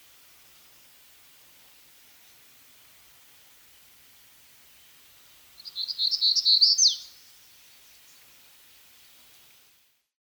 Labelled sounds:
Black-throated Grey Warbler (Setophaga nigrescens)
- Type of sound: song